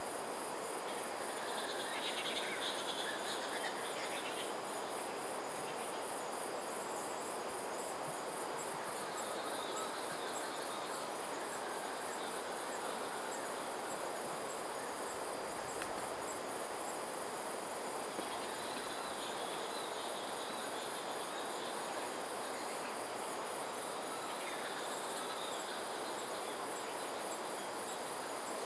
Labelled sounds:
Tropical Shearwater (Puffinus bailloni)
- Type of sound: call
- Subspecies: gunax
- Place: Imapul, Vanuatu
- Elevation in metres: 240
- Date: 2021-01-07 19:35